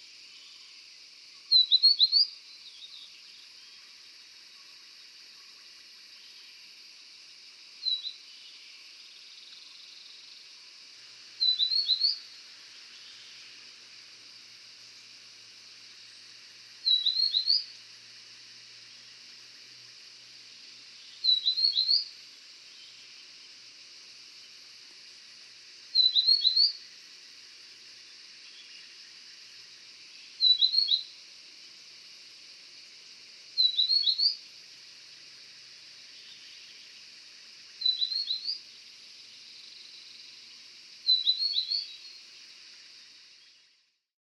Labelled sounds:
Grey-headed Canary-flycatcher (Culicicapa ceylonensis)
- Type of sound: song